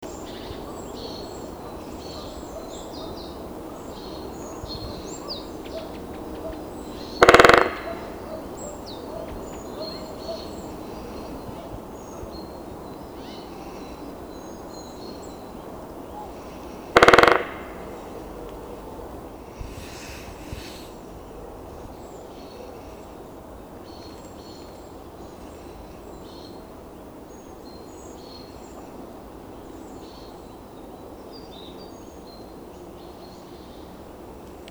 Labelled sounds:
Great Spotted Woodpecker (Dendrocopos major)
- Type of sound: drumming
- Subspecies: pinetorum
- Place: Normafa, Buda Hills, Budapest, Hungary
- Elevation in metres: 400
- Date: 2011-02-08